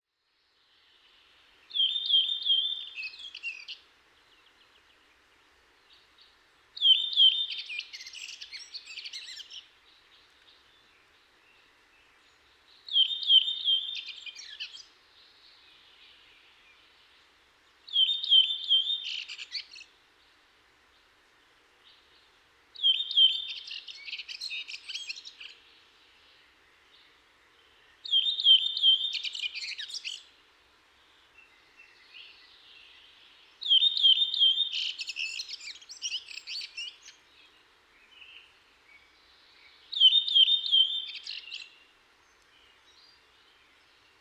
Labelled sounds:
Redwing (Turdus iliacus)
- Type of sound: song
- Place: Rönnbäck, Umeå, Västerbotten, Sweden
- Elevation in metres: 100
- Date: 2022-05-01 05:36
- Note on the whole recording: SNR: 49 dB(ISO/ITU) Recorded: General observations: Young birches next to coniferous trees, close to a small pond. A small stream murmurs in the background. Temperature: 3°C/37.4 °F. Nortwesterly moderate breeze. Sound classification and description: Shirihai, H. and Svensson, L. (2018) Handbook of Western Palearctic Birds. Helm, London. Other distinguishable species: